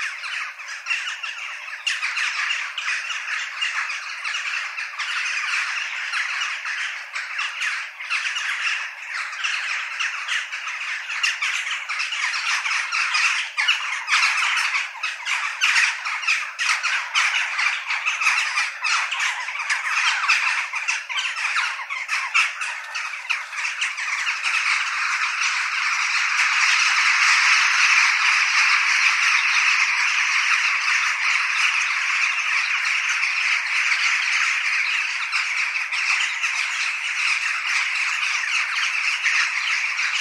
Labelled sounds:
Western Jackdaw (Coloeus monedula)
- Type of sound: call